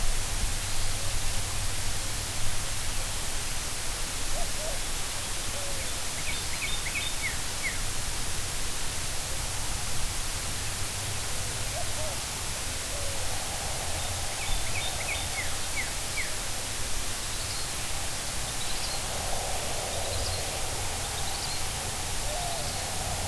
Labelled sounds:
Northern Cardinal (Cardinalis cardinalis)
- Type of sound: song
- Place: Rio Grand Village Store, Big Bend National Park, TX, United States
- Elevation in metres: 566
- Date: 2016-06-01 8:41
- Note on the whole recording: Recording edits: normalized to -1.0 db. Removed narration